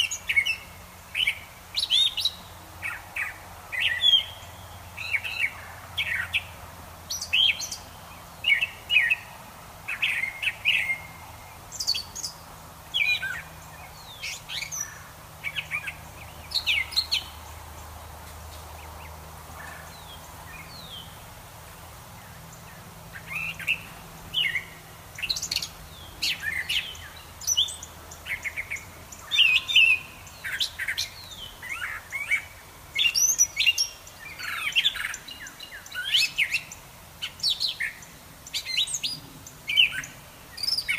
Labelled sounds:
Brown Thrasher (Toxostoma rufum)
- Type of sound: song